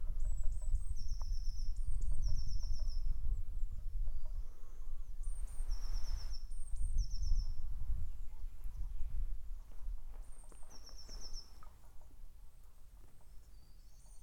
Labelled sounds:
Eurasian Blue Tit (Cyanistes caeruleus)
- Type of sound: song
- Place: Gmina Dąbrówka (near Kuligów), Wołomin County, Masovian Voivodeship, Poland
- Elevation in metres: 80
- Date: 2022-03-20 10:00